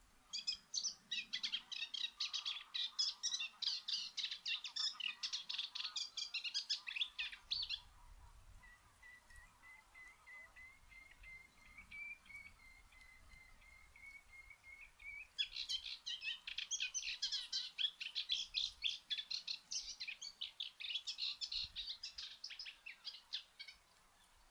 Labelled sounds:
Moustached Warbler (Acrocephalus melanopogon)
- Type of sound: song
- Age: adult
- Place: Gemeinde Breitenbrunn (near Breitenbrunn), Eisenstadt-Umgebung District, Burgenland, Austria
- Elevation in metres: 120
- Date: 2023-03-31 11:53